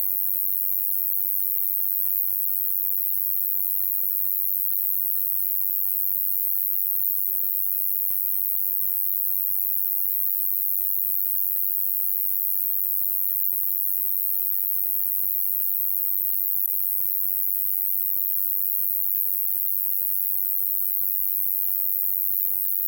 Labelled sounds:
Large Conehead (Ruspolia nitidula)
- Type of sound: calling song